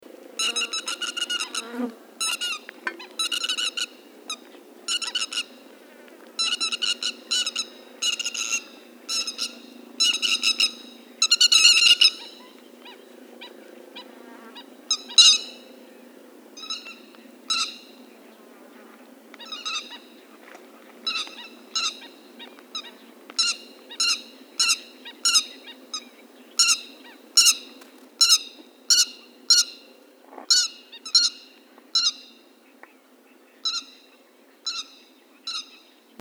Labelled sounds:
Grey-headed Lapwing (Vanellus cinereus)
- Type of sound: call
- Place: Inner Mongolia, Tumuji NNR (area 1), China
- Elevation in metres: 330
- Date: 2012-07-08 09:00